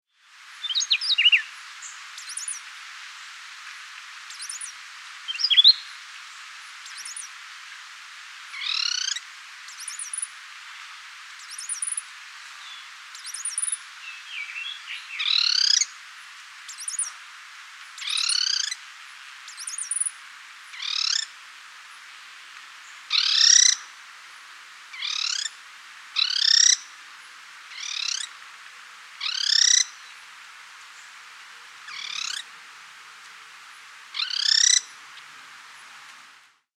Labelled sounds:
Speckle-breasted Wren (Pheugopedius sclateri)
- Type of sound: call, song
- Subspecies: columbianus
- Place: Laguna Pedro Palo, Cundinamarca, Colombia
- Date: 2010-01-05 16:40